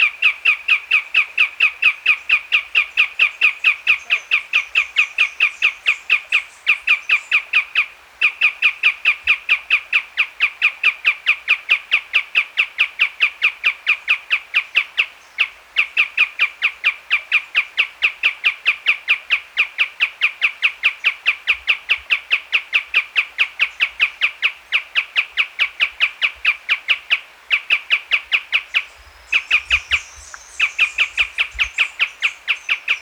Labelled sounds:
White-crowned Tapaculo (Scytalopus atratus)
- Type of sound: song